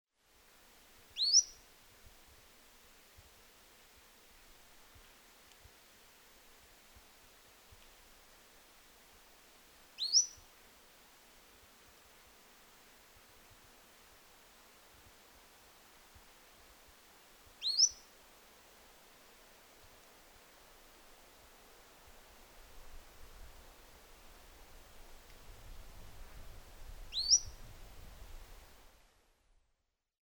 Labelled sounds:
Cordilleran Flycatcher (Empidonax occidentalis)
- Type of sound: call
- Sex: male
- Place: Morse Canyon, Chiricahua Mtns, Cochise County, Arizona, United States
- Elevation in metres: 2100
- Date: 2017-05-28 14:25
- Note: Calling from halfway up in a tall douglas-fir in mixed conifer forest on steep slope